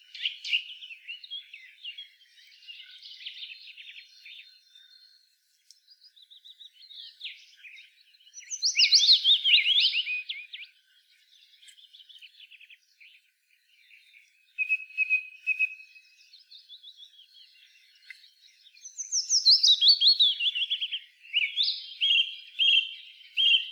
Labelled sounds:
Willow Warbler (Phylloscopus trochilus)
- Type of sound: song